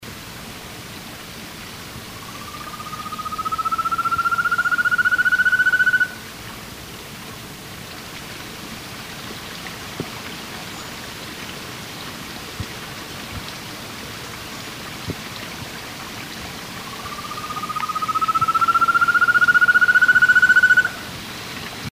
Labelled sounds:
Rufous-tailed Antthrush (Chamaeza ruficauda)
- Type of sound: song
- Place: RPPN Morro das Árvores, Poços de Caldas, Minas Gerais state, Brazil
- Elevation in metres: 1300
- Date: 2008-07-19 8:15